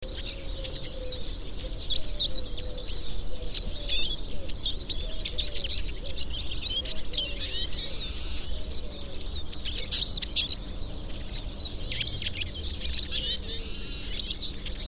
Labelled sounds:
Eurasian Siskin (Spinus spinus)
- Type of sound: call
- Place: F44 - LA-CHAPELLE-SUR-ERDRE, center, France
- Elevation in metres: 40
- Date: 2007-02-10